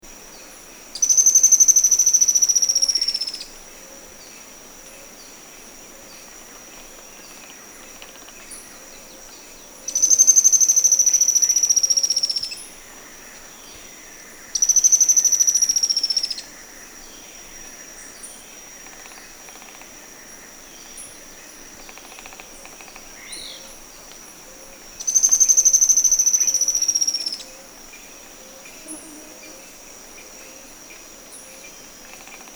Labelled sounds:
White-wedged Piculet (Picumnus albosquamatus)
- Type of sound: canto
- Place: Serra da Curiosidade, Carolina-MA, Maranhão, Brazil
- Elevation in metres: 330
- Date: 2016-04-16 09:00